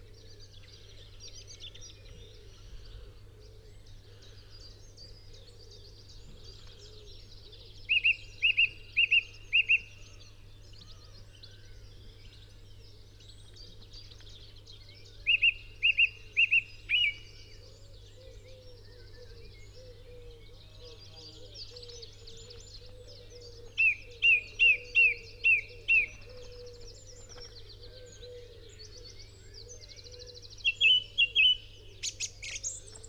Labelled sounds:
Song Thrush (Turdus philomelos)
- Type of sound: song